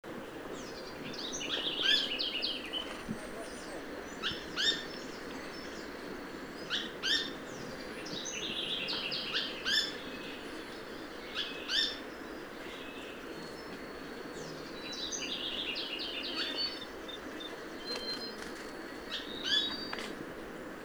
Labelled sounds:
House Wren (Troglodytes aedon)
- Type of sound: song
- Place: Cueva Blanca, PN Yanachaga-Chemillen, Pasco, Peru
- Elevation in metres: 1600
- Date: 2010-08-17 9:18